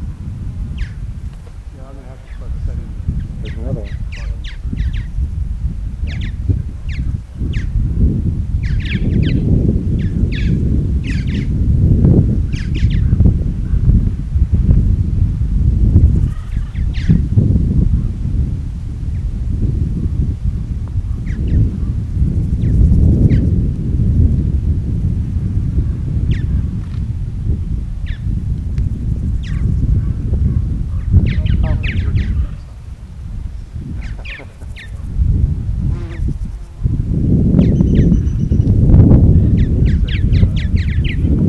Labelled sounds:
Purple Martin (Progne subis)
- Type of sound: song